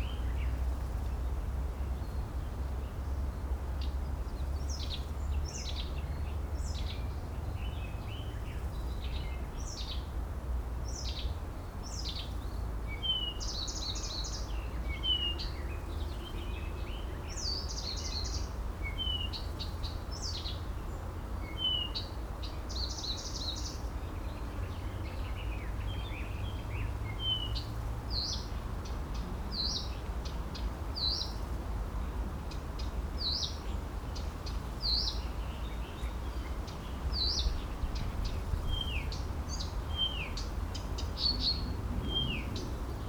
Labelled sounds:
Blyth's Reed Warbler (Acrocephalus dumetorum)
- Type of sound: song